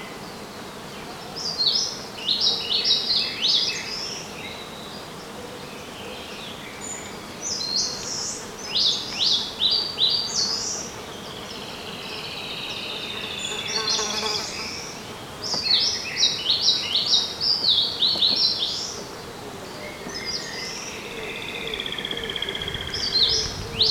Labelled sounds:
Eastern Crowned Warbler (Phylloscopus coronatus)
- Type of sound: song